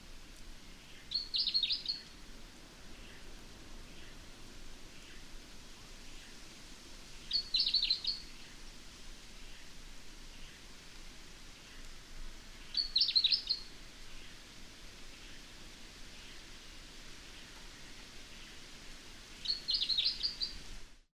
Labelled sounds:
Pink Robin (Petroica rodinogaster)
- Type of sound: song